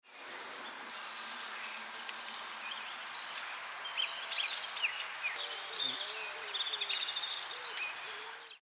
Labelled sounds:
Common Kingfisher (Alcedo atthis)
- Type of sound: call
- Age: adult
- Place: Sisalde, Ames, A Coruña, Galicia, Spain
- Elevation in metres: 30
- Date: 2021-12-23 10:00